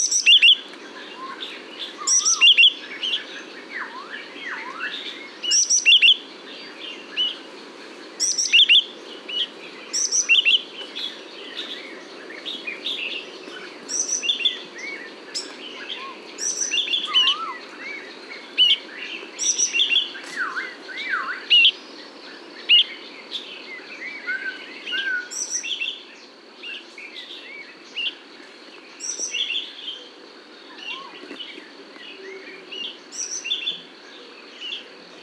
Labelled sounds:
Yellow-cheeked Tit (Machlolophus spilonotus)
- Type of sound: call